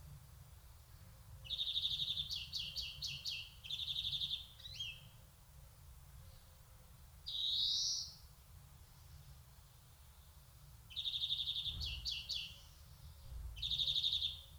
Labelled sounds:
European Greenfinch (Chloris chloris)
- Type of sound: song